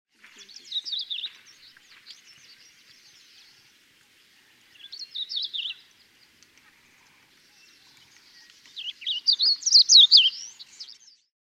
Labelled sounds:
Yellow-bellied Eremomela (Eremomela icteropygialis)
- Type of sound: song
- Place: Engikaret Lark plains woodland edge, Arusha, Tanzania
- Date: 2019-10-30 11:00